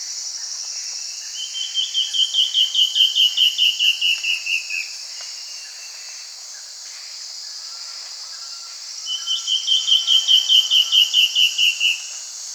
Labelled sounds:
Black-faced Antbird (Myrmoborus myotherinus)
- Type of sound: song
- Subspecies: elegans
- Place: Sani Lodge, Sucumbíos, Ecuador
- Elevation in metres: 240
- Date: 2019-05-17 08:30